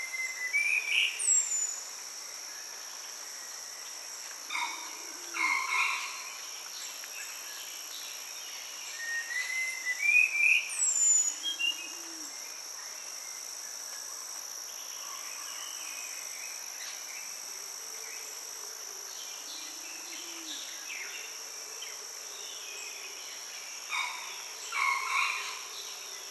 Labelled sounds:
Spot-winged Thrush (Geokichla spiloptera)